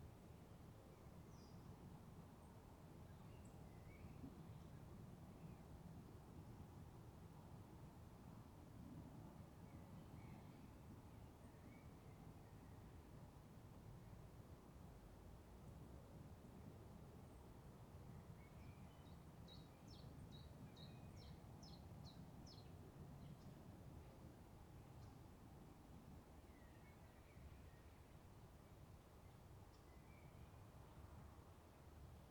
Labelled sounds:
Common Chiffchaff (Phylloscopus collybita)